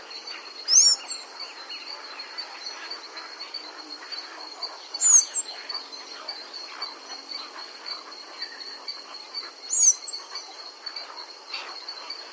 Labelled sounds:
Sayaca Tanager (Thraupis sayaca)
- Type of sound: call
- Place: Reserva Ecológica de Guapi Açu (REGUA), RJ, Brazil
- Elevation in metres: 30
- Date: 2015-11-26 18:50